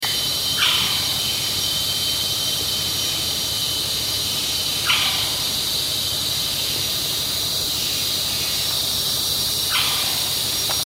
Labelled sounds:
Red-naped Trogon (Harpactes kasumba)
- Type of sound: call
- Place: Danum Valley Field Centre, Danum Valley, Sabah, Borneo, Malaysia
- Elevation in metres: 160
- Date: 2015-05-19 14:00